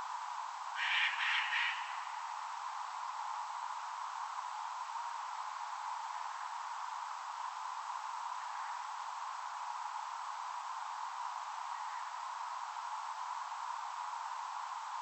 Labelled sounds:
Eurasian Jay (Garrulus glandarius)
- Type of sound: call